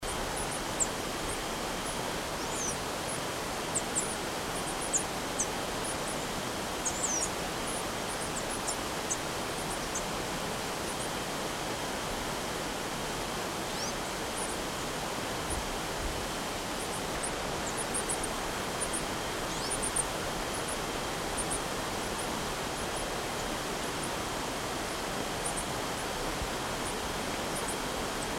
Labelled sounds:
Saffron-crowned Tanager (Tangara xanthocephala)
- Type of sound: call
- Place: Finca La Selva (Quebrada San Jose), sobre Toche, Cajamarca, Tolima, Colombia
- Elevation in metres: 2000
- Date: 1998-08-15 16:17